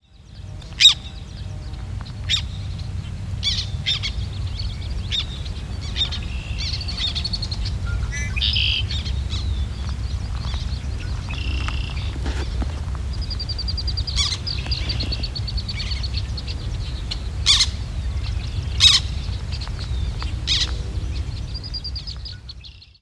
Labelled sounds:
Black Tern (Chlidonias niger)
- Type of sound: flight call
- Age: adult
- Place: George W. Meade SWA, Marathon County, Wisconsin, United States
- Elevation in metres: 340
- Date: 2023-06-22 8:22
- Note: Carrying food to nest. Terns flying from feeding ground on small fish to nest area. The trail was right between these two locations